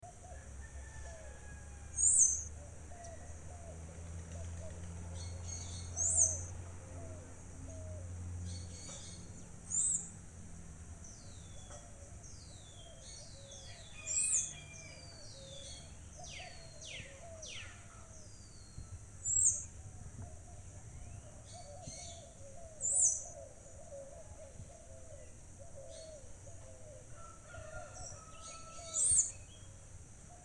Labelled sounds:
Yellow-winged Tanager (Thraupis abbas)
- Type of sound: call
- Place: Mejicanos, San Salvador, San Salvador, El Salvador
- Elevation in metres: 750
- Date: 2014-10-23 07:00